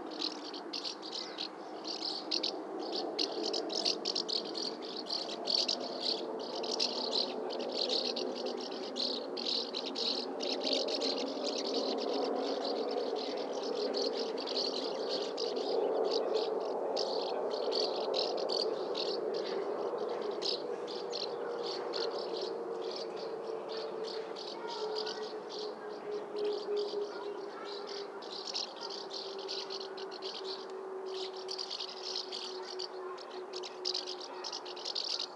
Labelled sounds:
Common House Martin (Delichon urbicum)
- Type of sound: flight call